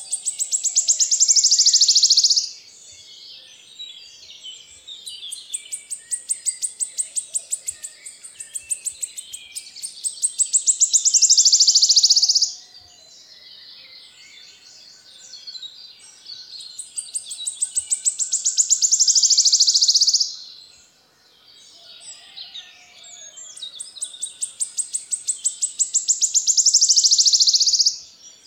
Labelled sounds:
Wood Warbler (Phylloscopus sibilatrix)
- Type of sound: song